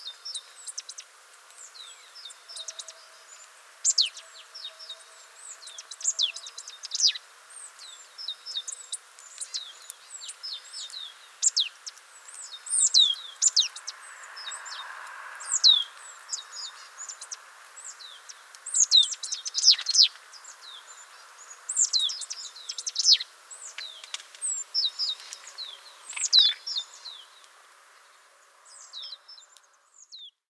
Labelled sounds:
Marsh Tit (Poecile palustris)